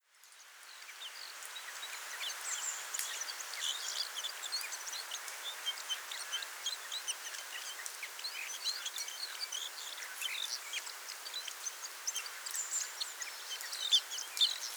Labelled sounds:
Parrot Crossbill (Loxia pytyopsittacus)
- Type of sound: flight call, song
- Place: Den Burg, Texel, Noord-Holland, Netherlands
- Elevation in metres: 20
- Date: 2018-02-25 14:00